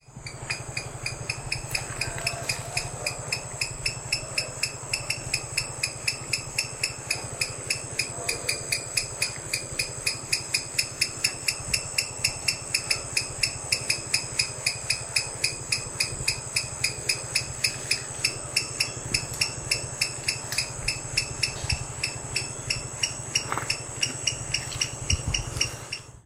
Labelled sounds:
Helmeted Pygmy Tyrant (Lophotriccus galeatus)
- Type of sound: song
- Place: Rio Grande forest reserve, Bolívar, Venezuela
- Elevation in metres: 160
- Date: 2010-12-12 00:00